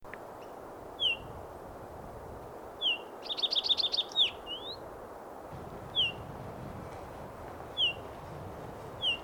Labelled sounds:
Olive Warbler (Peucedramus taeniatus)
- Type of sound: call
- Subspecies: arizonae
- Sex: male
- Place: Mingus Mountain, Yavapai Co., AZ, United States
- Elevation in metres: 2300
- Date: 2014-05-04 12:00
- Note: From canopy of Ponderosa forest